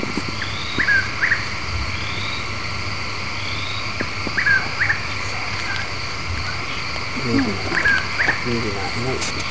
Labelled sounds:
Chuck-will's-widow (Antrostomus carolinensis)
- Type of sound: song
- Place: Sharonville State Game Area, Norvell Township, Jackson County, Michigan, United States
- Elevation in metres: 300
- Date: 2017-05-27 22:13
- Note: Recorded May 27, 2017 at Sharonville State Game Area, Norvell Township, Jackson County, MI. (c) Don & Robyn Henise. Recorded with Samsung S6 phone. Converted to mp3 format, amplified using Audacity